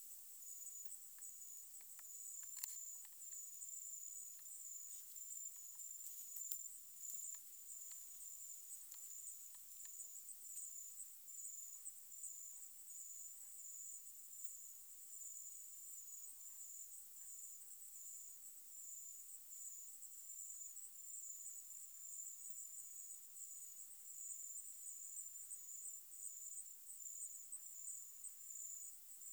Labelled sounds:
Helicocercus triguttatus
- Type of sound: calling song
- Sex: male
- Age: adult
- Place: Lesser Antilles: Bonaire, Tera Barra, Netherlands
- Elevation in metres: 53
- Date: 2022-11-28 19:28